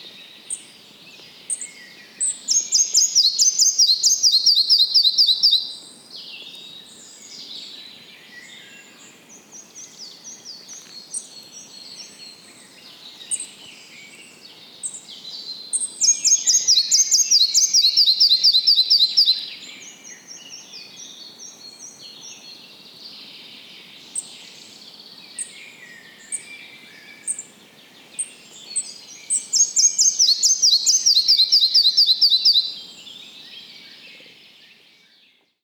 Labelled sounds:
Red-breasted Flycatcher (Ficedula parva)
- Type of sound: song